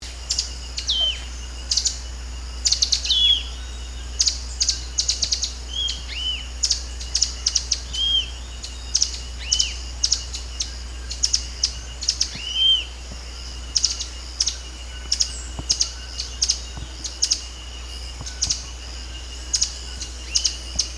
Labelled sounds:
Black-throated Antbird (Myrmophylax atrothorax)
- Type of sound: call
- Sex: female, male
- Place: Cristalino Jungle Lodge, Alta Floresta, Mato Grosso, Brazil
- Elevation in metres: 260
- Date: 2018-10-06 07:30
- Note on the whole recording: About 30ft away in patch of tropical deciduous forest